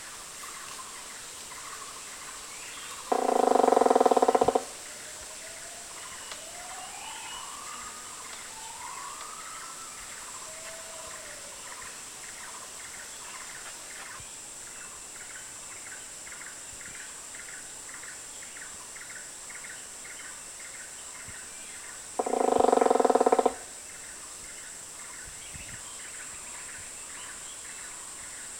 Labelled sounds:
Bamboo Woodpecker (Gecinulus viridis)
- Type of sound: drumming
- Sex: male
- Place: Huai Mae Priang, Kaeng Krachan District, Phetchaburi, Thailand
- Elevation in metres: 900
- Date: 2014-03-13 14:00
- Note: In bamboo grove next to road